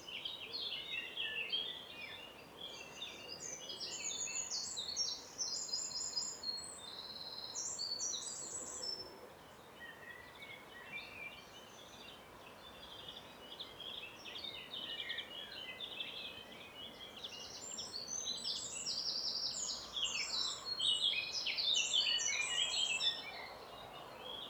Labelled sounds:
Common Wood Pigeon (Columba palumbus)
- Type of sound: song